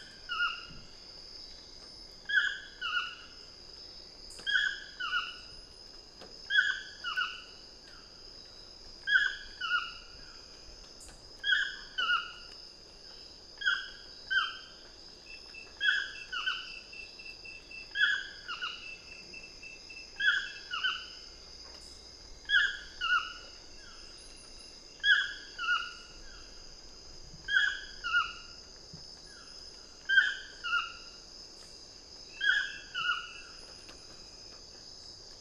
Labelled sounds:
Yellow-throated Toucan (Ramphastos ambiguus)
- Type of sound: song